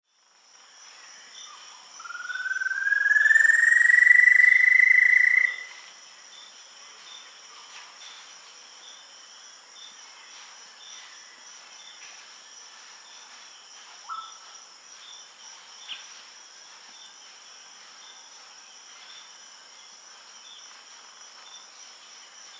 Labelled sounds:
Scaly-throated Honeyguide (Indicator variegatus)
- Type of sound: song
- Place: Mwekera Forestry College, Kitwe, Copperbelt, Zambia
- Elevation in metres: 1200
- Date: 2021-10-24 07:00